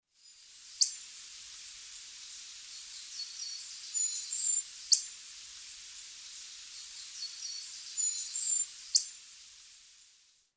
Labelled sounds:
Collared Inca (Coeligena torquata)
- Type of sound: call
- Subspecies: torquata
- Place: Napo: upper Cordillera de los Huacamayos, Ecuador
- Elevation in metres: 2200
- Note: Moore et al. 2013: Bird Sounds of Ecuador DVD Looped twice